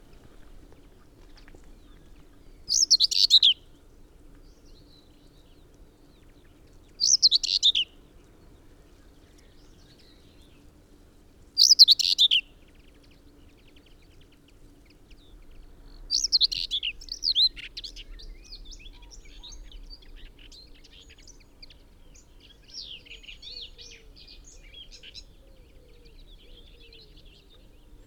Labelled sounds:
Common Whitethroat (Curruca communis)
- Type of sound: song
- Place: Ryedale District (near Helperthorpe), North Yorkshire, England, United Kingdom
- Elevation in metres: 80
- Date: 2014-05-07 07:00